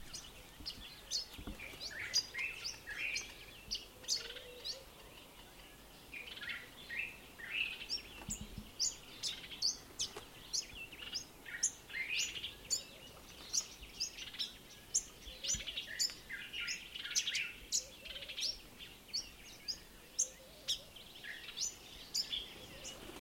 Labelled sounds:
Pin-tailed Whydah (Vidua macroura)
- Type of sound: flight call
- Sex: male
- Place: Grahamstown (near Alicedale), Western District, Eastern Cape, South Africa
- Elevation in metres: 340
- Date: 2015-01-21 07:00
- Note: Male bird seen calling while in flight and in full breeding plumage